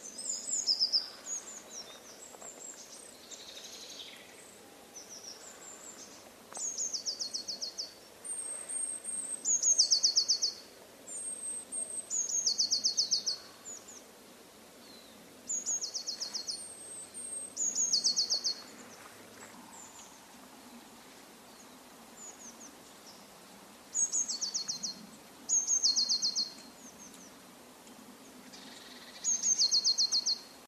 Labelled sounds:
Eurasian Blue Tit (Cyanistes caeruleus)
- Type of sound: song